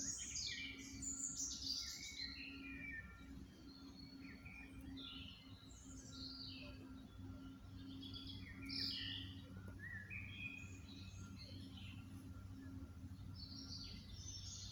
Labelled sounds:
Song Thrush (Turdus philomelos)
- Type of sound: song